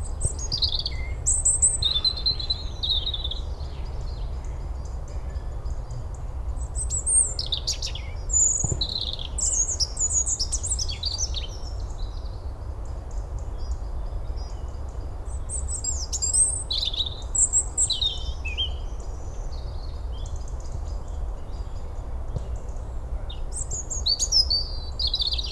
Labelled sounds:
European Robin (Erithacus rubecula)
- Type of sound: song